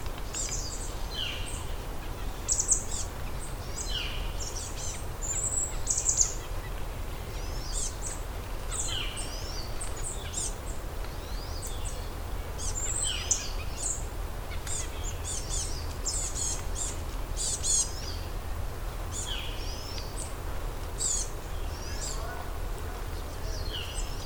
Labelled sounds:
Chestnut-backed Chickadee (Poecile rufescens)
- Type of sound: call